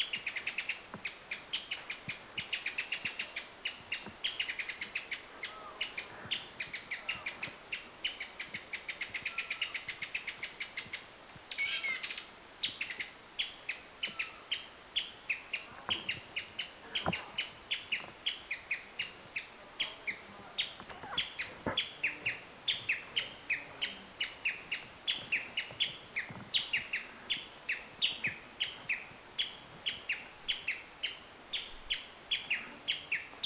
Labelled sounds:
Black-throated Shrike-Tanager (Lanio aurantius)
- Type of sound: call